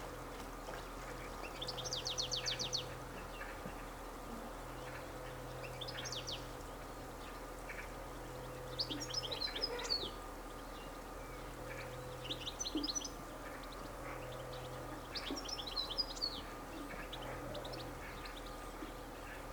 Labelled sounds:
European Goldfinch (Carduelis carduelis)